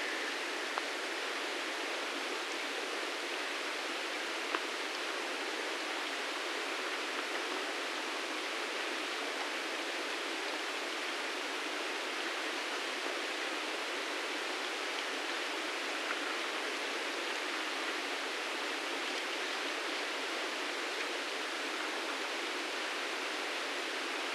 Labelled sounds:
Australian Masked Owl (Tyto novaehollandiae)
- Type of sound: call